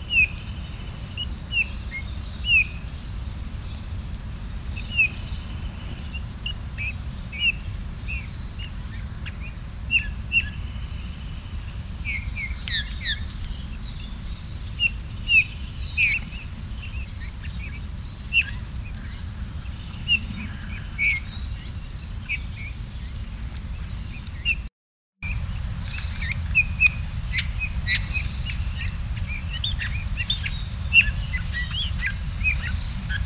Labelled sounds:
Eurasian Bullfinch (Pyrrhula pyrrhula)